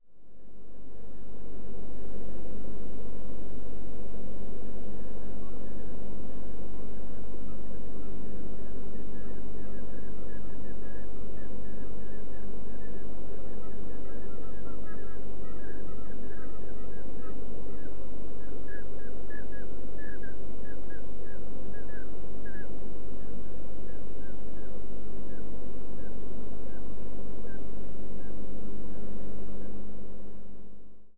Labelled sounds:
Common Scoter (Melanitta nigra)
- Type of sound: nocturnal flight call
- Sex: female, male
- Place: Landsort, Nynäshamn Municipality, Stockholms län, Sweden
- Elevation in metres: 10
- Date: 2022-04-17 23:30